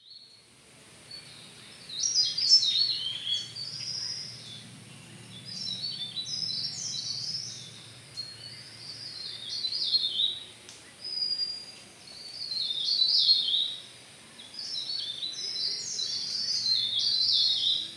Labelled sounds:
Mountain Leaf Warbler (Phylloscopus trivirgatus)
- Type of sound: song
- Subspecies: parvirostris
- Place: Fraser's Hill, Pahang, Malaysia
- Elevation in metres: 1200
- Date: 2014-03-08 08:00